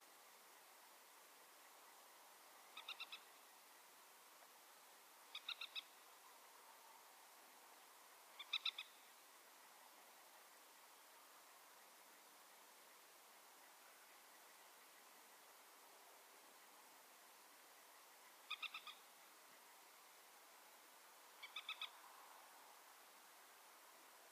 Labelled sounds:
Common Moorhen (Gallinula chloropus)
- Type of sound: flight call
- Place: Ostholstein (near Stockelsdorf), Schleswig-Holstein, Germany
- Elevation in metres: 10
- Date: 2014-04-26 22:01
- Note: passing by from south to north in the dark, probably migratory bird. identification: thanks to Eetu Paljakka